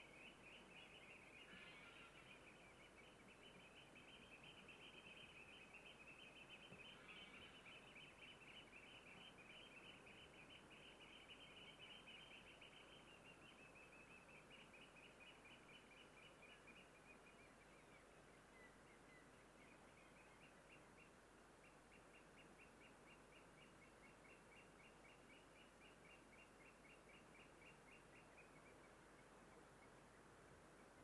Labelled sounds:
Eurasian Oystercatcher (Haematopus ostralegus)
- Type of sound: call